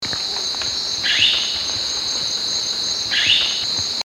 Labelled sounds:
Orange-cheeked Parrot (Pyrilia barrabandi)
- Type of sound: flight call
- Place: Tabatinga, Amazonas, Brazil
- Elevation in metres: 90
- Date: 2020-09-27 07:00